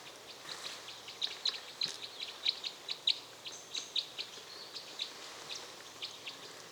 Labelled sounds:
Red Crossbill (Loxia curvirostra)
- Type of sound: flight call
- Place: Gambaiseuil, Yvelines, Île-de-France, France
- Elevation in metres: 150
- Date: 2021-10-10 08:30